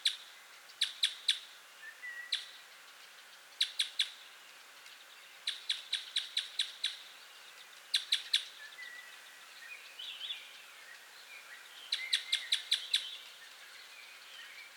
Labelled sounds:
Grey-headed Kingfisher (Halcyon leucocephala)
- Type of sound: call